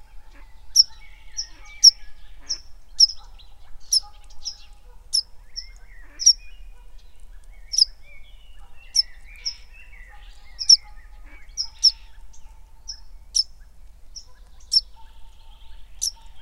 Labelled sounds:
Meadow Pipit (Anthus pratensis)
- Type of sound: alarm call